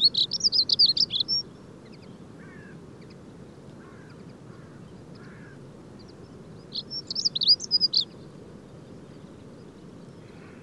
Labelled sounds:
Dunnock (Prunella modularis)
- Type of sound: song